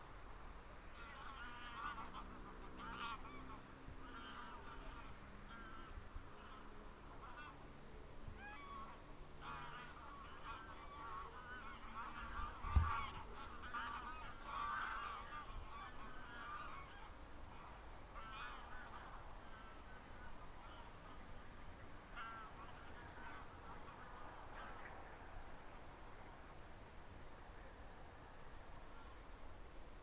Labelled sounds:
Greylag Goose (Anser anser)
- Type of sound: nocturnal flight call